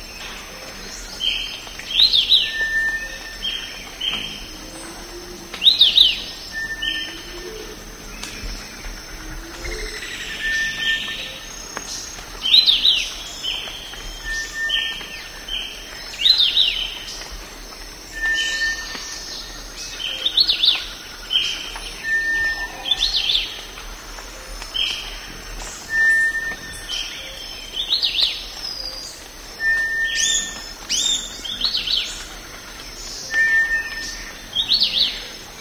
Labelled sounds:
Cinereous Tinamou (Crypturellus cinereus)
- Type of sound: Song